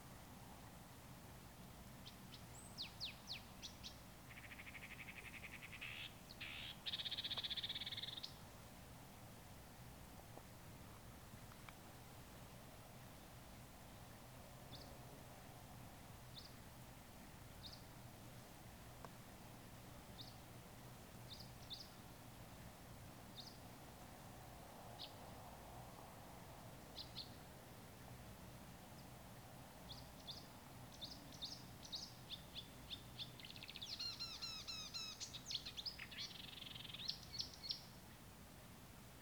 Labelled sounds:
Marsh Warbler (Acrocephalus palustris)
- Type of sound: song